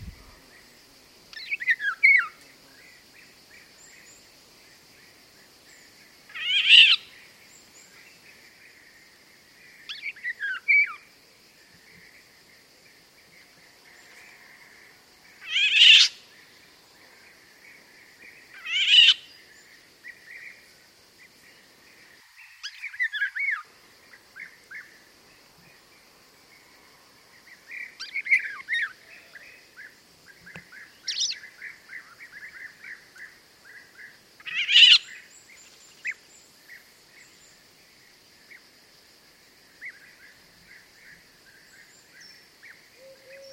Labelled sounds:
Eurasian Golden Oriole (Oriolus oriolus)
- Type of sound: call, song
- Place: Revest-des-Brousses, Alpes-de-Haute-Provence, Provence-Alpes-Côte d'Azur, France
- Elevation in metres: 600
- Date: 2015-07-18 09:30